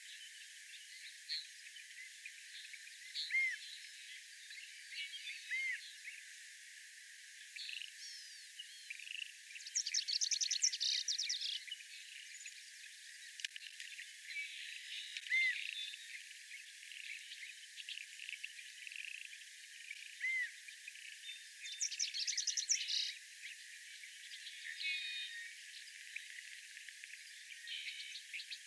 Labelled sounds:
Rufous-crowned Sparrow (Aimophila ruficeps)
- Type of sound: song